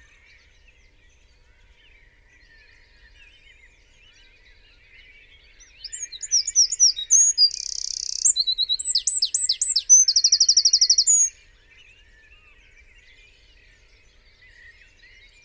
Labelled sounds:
Eurasian Wren (Troglodytes troglodytes)
- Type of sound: song